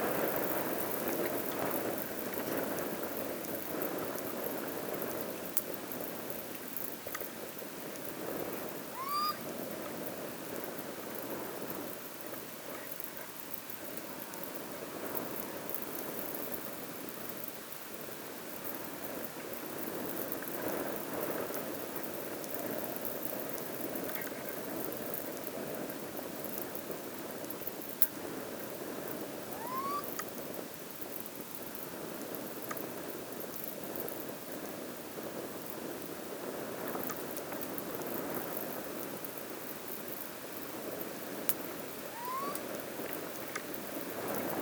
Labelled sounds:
Little Owl (Athene noctua)